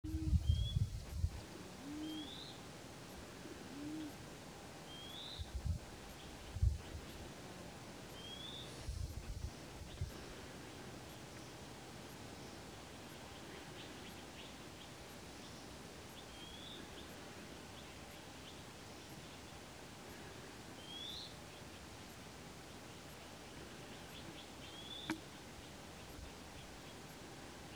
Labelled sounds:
Western Wood Pewee (Contopus sordidulus)
- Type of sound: call
- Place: Arteaga, Coahuila de Zaragoza, Mexico
- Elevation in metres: 2400
- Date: 2017-08-24 09:30